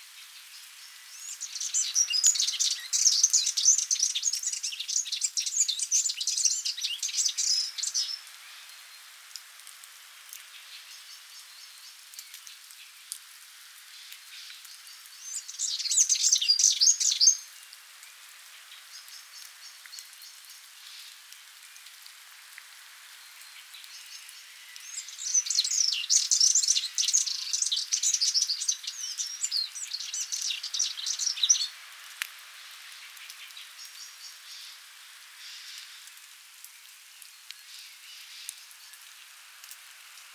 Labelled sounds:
Moltoni's Warbler (Curruca subalpina)
- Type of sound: song